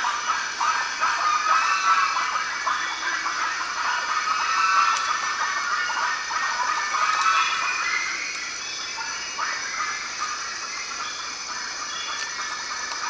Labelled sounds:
Cauca Guan (Penelope perspicax)
- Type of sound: alarm call